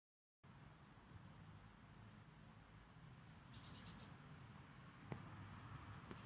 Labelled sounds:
Eurasian Blue Tit (Cyanistes caeruleus)
- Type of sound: call
- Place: Rassina, Provincia di Arezzo, Toscana, Italy
- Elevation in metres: 300
- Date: 2022-08-16 10:00